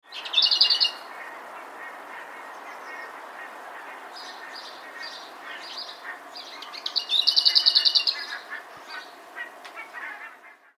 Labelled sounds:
Lesser Whitethroat (Curruca curruca)
- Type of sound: song
- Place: Laajakallio, Kirkkonummi, Uusimaa, Finland
- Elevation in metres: 30
- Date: 2015-05-17 08:44